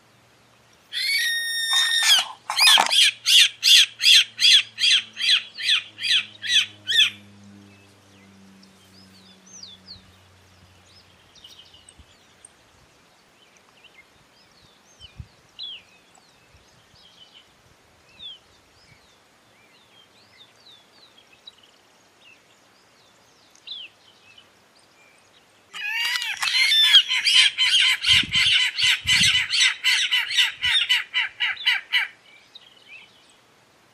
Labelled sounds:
Chimango Caracara (Milvago chimango)
- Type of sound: duet, song
- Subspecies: chimango
- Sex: female, male
- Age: adult
- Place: Parque Estadual do Esphinillo Barra do Quaraí, Brazil
- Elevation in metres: 70
- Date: 2021-11-04 7:58